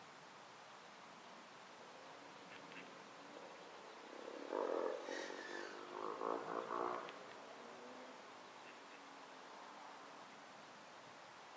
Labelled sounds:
Mallard (Anas platyrhynchos)
- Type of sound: nocturnal flight call
- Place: Great Britain (near Wallington), Greater London, England, United Kingdom
- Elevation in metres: 80
- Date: 2021-03-06 23:30
- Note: NFC of Mallard - over SL garden, recorded using Tascam DR-05x